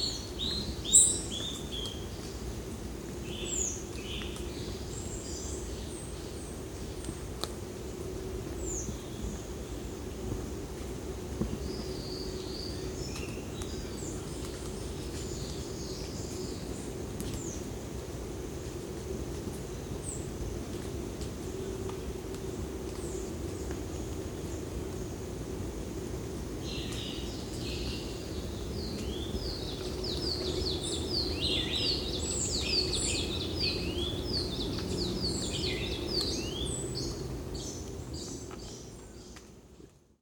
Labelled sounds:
Azure-shouldered Tanager (Thraupis cyanoptera)
- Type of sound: song